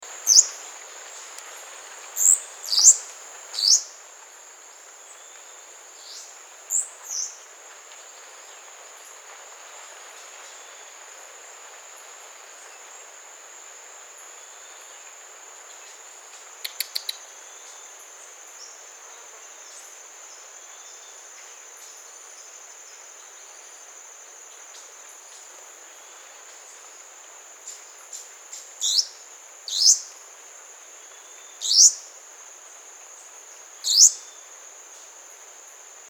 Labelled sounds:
Choco Warbler (Myiothlypis chlorophrys)
- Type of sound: call
- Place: Trail to the Rio Mira 4 km. west of Alto Tambo, Esmeraldas, Ecuador
- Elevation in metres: 600
- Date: 2008-01-20 07:35